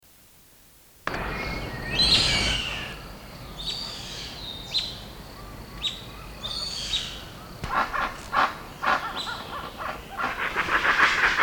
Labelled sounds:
Dusky-legged Guan (Penelope obscura)
- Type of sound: song
- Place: Rio de Janeiro; Itatiaia National Park, Brazil
- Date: 1997-12-26
- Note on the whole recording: Previously published on AVoCet as AV8216. Certainty: 100%. ID determined by: not specifically indicated; recordist normally sees birds recorded and indicates if any question; matches XC cuts. GPS: GeoHack. could be calls